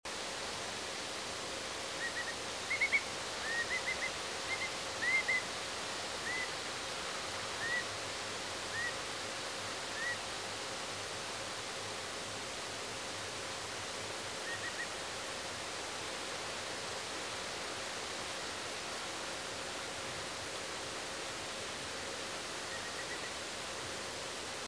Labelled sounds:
Eurasian Whimbrel (Numenius phaeopus)
- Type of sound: call, nocturnal flight call
- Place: Sgeith Chùrr, Highland, Scotland, United Kingdom
- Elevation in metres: 220
- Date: 2020-08-13 23:49